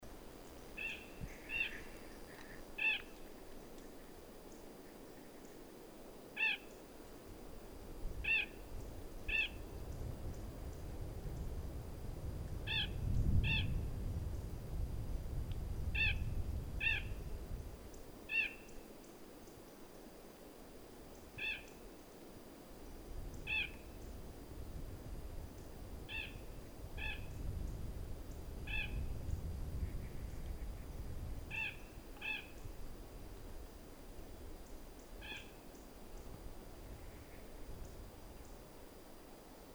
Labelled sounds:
White-breasted Nuthatch (Sitta carolinensis)
- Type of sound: call
- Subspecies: alexandrae
- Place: Observatorio area, Sierra San Pedro Martir, Baja California, Mexico
- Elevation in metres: 2600
- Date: 2010-09-25